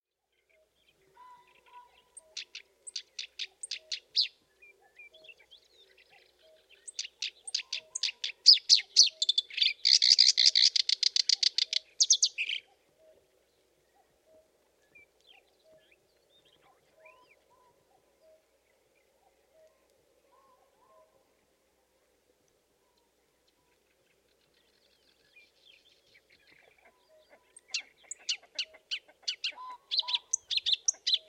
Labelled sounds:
Black-browed Reed Warbler (Acrocephalus bistrigiceps)
- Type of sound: song
- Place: Muraviovka Park, Russian Federation
- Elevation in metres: 120
- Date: 2016-05-21 19:56